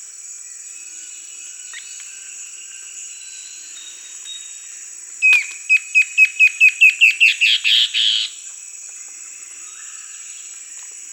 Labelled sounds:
Spix's Warbling Antbird (Hypocnemis striata)
- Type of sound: song